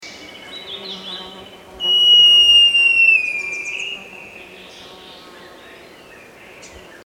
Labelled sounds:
Great Jacamar (Jacamerops aureus)
- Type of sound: song
- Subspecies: ridgwayi
- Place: Parauapebas, Para, Brazil
- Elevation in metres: 440
- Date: 2020-03-11 06:30